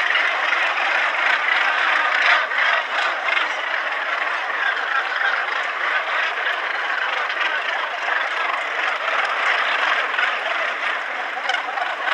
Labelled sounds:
Northern Gannet (Morus bassanus)
- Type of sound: call